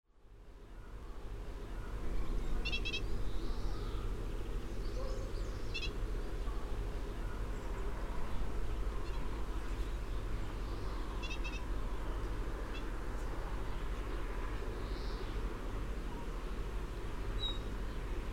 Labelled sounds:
Corsican Finch (Carduelis corsicana)
- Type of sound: call
- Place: Capraia (near Porto), Provincia di Livorno, Toscana, Italy
- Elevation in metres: 280
- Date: 2015-05-28 17:00